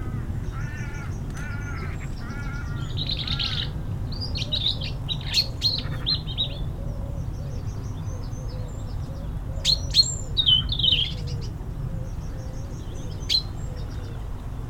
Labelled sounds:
European Robin (Erithacus rubecula)